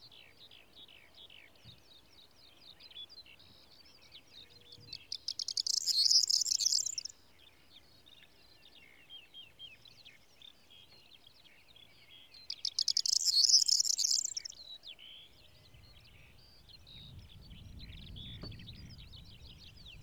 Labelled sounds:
Corn Bunting (Emberiza calandra)
- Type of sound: song